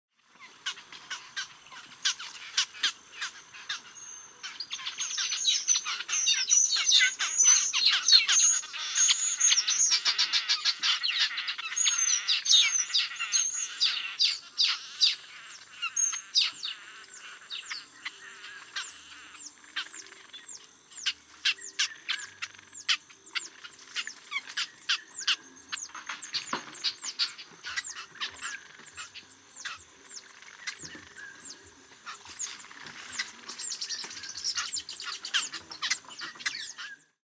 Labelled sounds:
Taveta Weaver (Ploceus castaneiceps)
- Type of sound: song
- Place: Lake Duluti, Arusha, Tanzania
- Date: 2019-10-30 16:30
- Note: Song and call in a colony